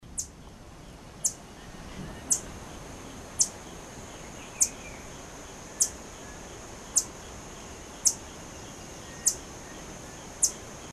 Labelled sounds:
Empress Brilliant (Heliodoxa imperatrix)
- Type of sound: song
- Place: Las Tangaras. El Carmen. Choco, Colombia
- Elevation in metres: 1950
- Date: 2012-08-20 11:42